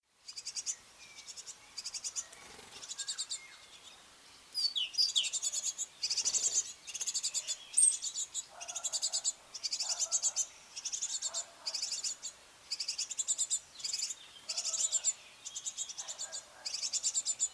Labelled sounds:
Great Tit (Parus major)
- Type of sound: begging call
- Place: Sant'Egidio alla Vibrata, TE, Italy
- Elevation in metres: 240
- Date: 2016-05-01 10:30